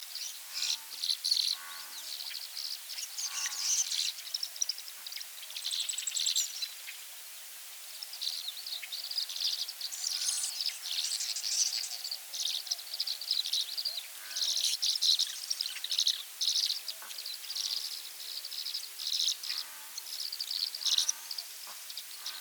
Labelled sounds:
Tree Swallow (Tachycineta bicolor)
- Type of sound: call
- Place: Adobe Lake, La Paz County, Arizona, United States
- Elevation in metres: 60
- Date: 2012-05-06
- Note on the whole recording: Second cut of a migrant flock. Calls mostly given while resting on snags in the lake, recorded from kayak